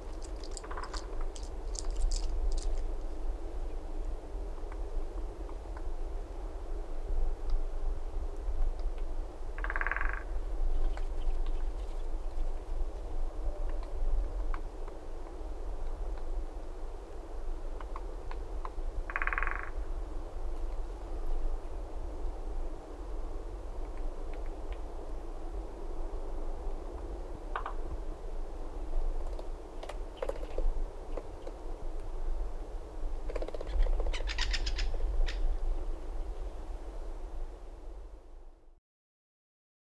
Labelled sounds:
Great Spotted Woodpecker (Dendrocopos major)